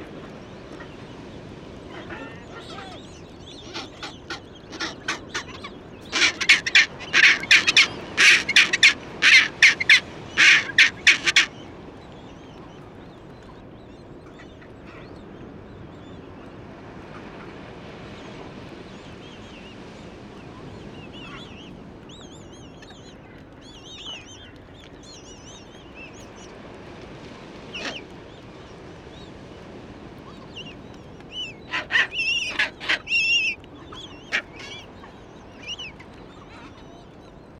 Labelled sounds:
Chinstrap Penguin (Pygoscelis antarcticus)
- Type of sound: call